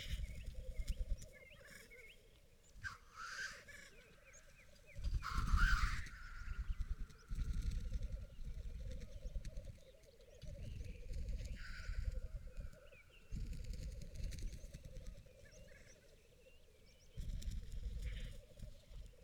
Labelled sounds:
Black Grouse (Lyrurus tetrix)